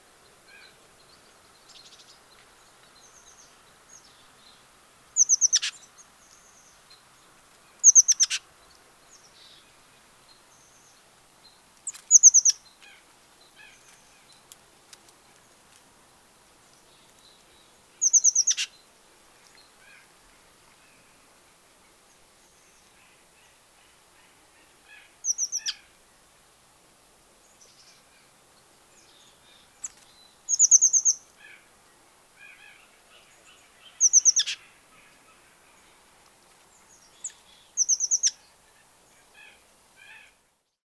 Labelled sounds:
Oak Titmouse (Baeolophus inornatus)
- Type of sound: call